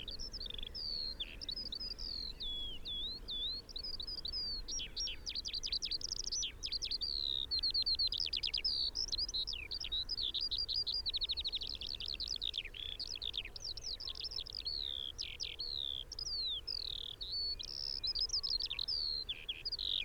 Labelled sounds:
Eurasian Skylark (Alauda arvensis)
- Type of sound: song